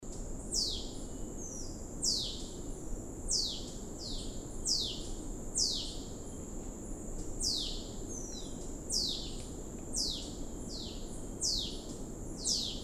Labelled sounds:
Fulvous Shrike-Tanager (Lanio fulvus)
- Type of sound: song
- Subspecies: peruvianus
- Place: Nuevo Mundo, Resguardo Indígena Jardín de la Sierra, Orito, Putumayo, Colombia
- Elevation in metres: 1100
- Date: 2016-05-23 17:30